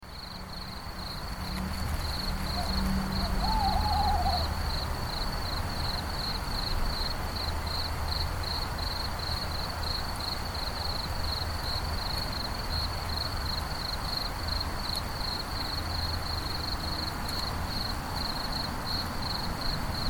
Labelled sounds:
Tawny Owl (Strix aluco)
- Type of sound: song
- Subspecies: aluco
- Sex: male
- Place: Bois Maillet, Farges, Ain, France
- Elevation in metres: 460
- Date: 2012-05-11 23:00